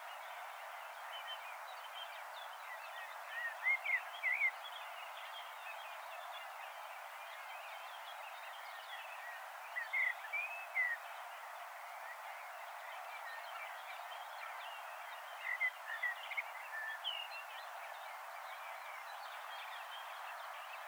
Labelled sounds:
Common Blackbird (Turdus merula)
- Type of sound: song